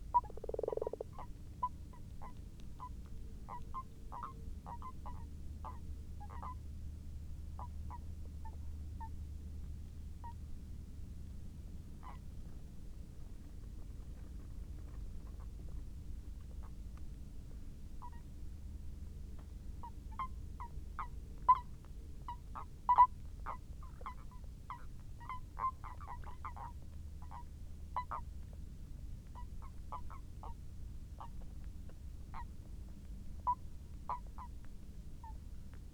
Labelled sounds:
Common Toad (Bufo bufo)
- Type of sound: advertisement call